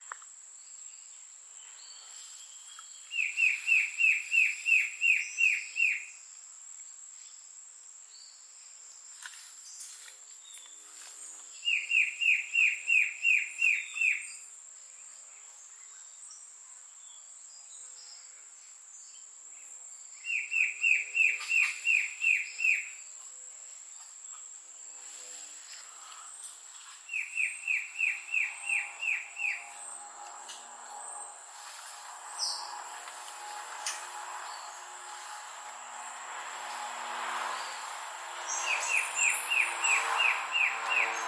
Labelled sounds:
Black-headed Antbird (Percnostola rufifrons)
- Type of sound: song
- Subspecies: rufifrons
- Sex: male
- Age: adult
- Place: Bounty Farm, Timehri, Guyana
- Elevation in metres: 10
- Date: 2019-10-01 07:00